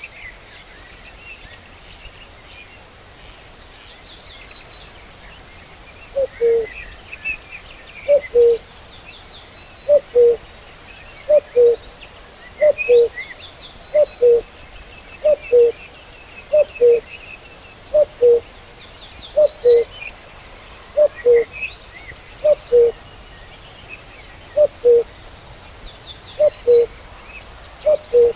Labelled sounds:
Common Cuckoo (Cuculus canorus)